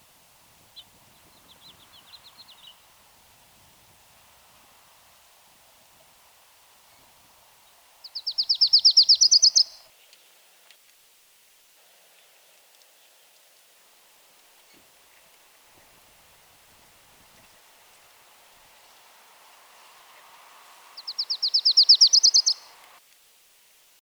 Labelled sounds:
Lucy's Warbler (Leiothlypis luciae)
- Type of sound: song